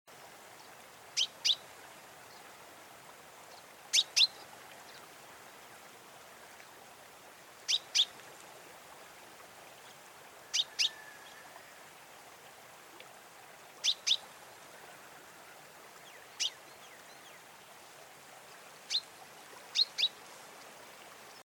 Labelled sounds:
Common Chaffinch (Fringilla coelebs)
- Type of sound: call
- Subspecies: coelebs
- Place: Jabagly, Kazakhstan
- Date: 2009-05-10 11:00
- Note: call of perched bird